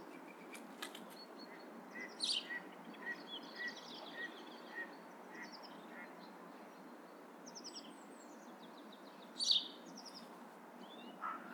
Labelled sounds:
House Sparrow (Passer domesticus)
- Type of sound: call